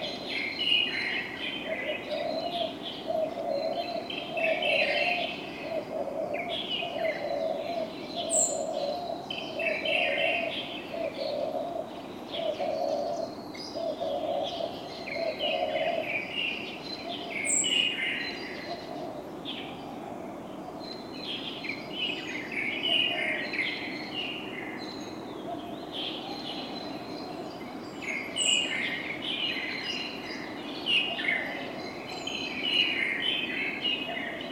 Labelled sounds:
Pale Thrush (Turdus pallidus)
- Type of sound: call